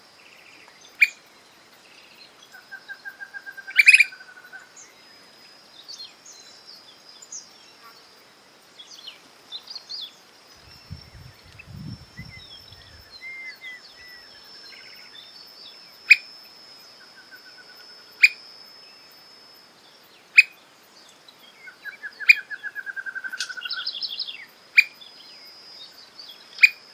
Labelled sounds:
Brown-crested Flycatcher (Myiarchus tyrannulus)
- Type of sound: call, song
- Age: adult
- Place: Euclides da Cunha, Bahia, Brazil
- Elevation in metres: 550
- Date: 2022-01-09 10:08